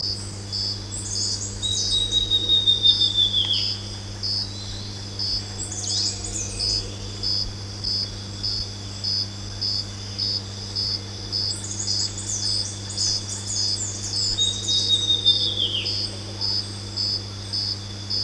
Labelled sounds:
Southern Chestnut-tailed Antbird (Sciaphylax hemimelaena)
- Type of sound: song
- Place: Pantiacolla Lodge, Madre de Dios, Peru
- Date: 2001-10-09